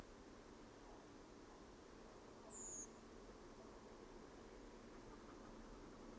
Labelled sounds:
Redwing (Turdus iliacus)
- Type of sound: nocturnal flight call
- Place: Wicklow, County Wicklow, Ireland
- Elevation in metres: 0
- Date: 2022-05-01 2:00